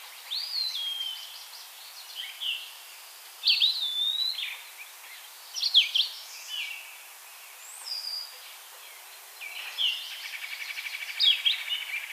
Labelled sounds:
Philadelphia Vireo (Vireo philadelphicus)
- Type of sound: song